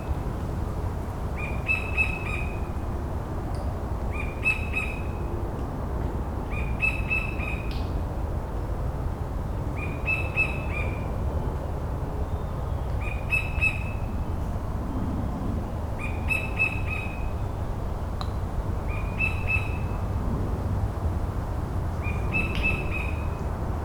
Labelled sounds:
Torresian Kingfisher (Todiramphus sordidus)
- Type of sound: call